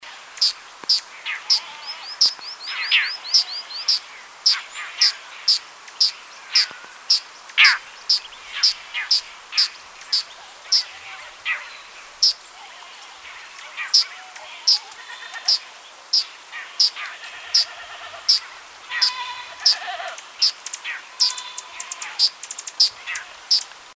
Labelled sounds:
Tumbes Hummingbird (Thaumasius baeri)
- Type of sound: flight call
- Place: Suyo, Piura, Peru
- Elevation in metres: 700
- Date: 2003-09-06 15:50